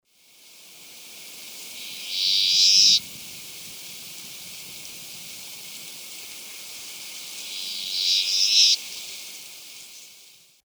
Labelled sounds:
Plumbeous Sierra Finch (Geospizopsis unicolor)
- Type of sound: song
- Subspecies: geospizopsis
- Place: Cotopaxi: Laguna de Limpiopungo, Ecuador
- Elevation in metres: 3850